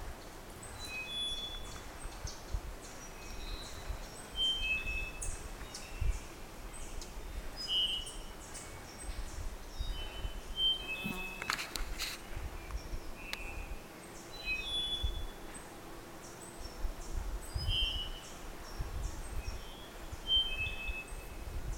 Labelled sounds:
Black-faced Solitaire (Myadestes melanops)
- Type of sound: song